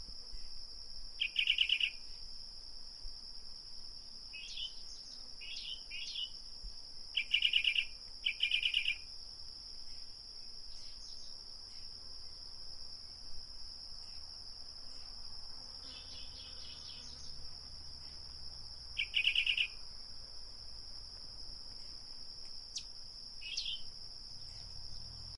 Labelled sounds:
Woodpecker Finch (Camarhynchus pallidus)
- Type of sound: song